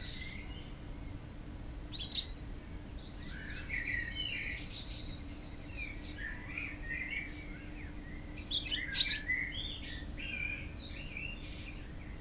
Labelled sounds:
Barn Swallow (Hirundo rustica)
- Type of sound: song